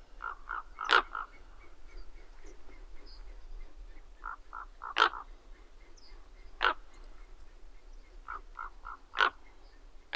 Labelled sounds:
Northern Raven (Corvus corax)